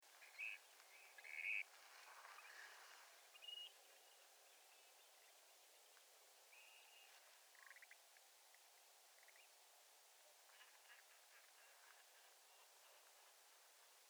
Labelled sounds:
Clark's Grebe (Aechmophorus clarkii)
- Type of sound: call
- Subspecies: transitionalis
- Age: adult
- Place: Elephant Butte Lake, Sierra County, New Mexico, United States
- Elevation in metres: 1300
- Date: 2022-11-21 09:07
- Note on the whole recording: both Western and Clark's present; Clark's vocalizations are at the start, 0:40, 1:16 (loudest), and after 2:44; not sure about some others, plus a number of definite Western, including the begging series; the rush across the water after 3:00 is presumed to be Clark's based on the vocalizations; interval shortened at 3:27; interval shortened at 3:39 for a series of calls that sound like Clark's to me, and the annotation says occurred when one of each species was above water, and the calls stopped when the Clark's went under, not proof, but suggestive; interval shortened at 4:12, a Clark's seen; interval shortened at 4:26, an obvious Clark's vocalizing as it approached a marginal looking Clark's (black down to the top of the eye, bill bright but not super bright); interval shortened at 4:59, probably the same bird as I have gotten the most of; shortened at 5:35, same Clark's approaching another Clark's; quality variable, D to A, the generally best after 3:40 to 5:40